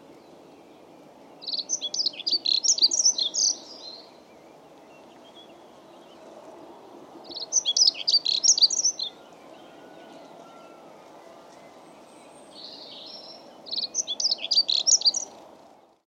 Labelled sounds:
Dunnock (Prunella modularis)
- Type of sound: song